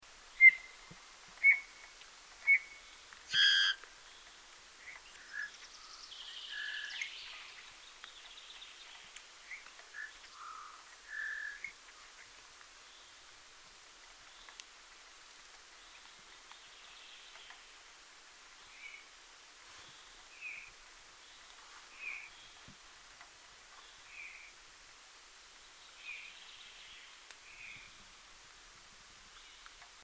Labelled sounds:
Eurasian Bullfinch (Pyrrhula pyrrhula)
- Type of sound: call, song
- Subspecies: europaea
- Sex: male
- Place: Forest near Fatten (Las w pobliżu Tuczna), Poland
- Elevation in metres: 110
- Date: 2010-05-03 14:00